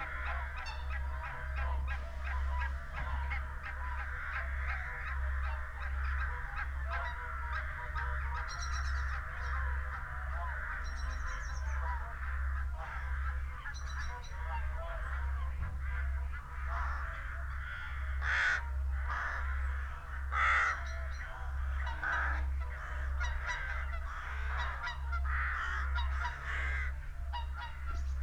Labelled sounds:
Barnacle Goose (Branta leucopsis)